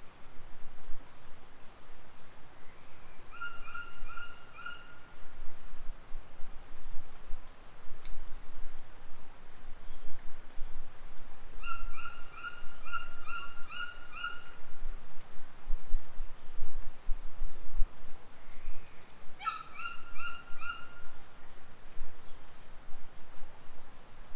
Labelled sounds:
White-throated Toucan (Ramphastos tucanus)
- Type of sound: song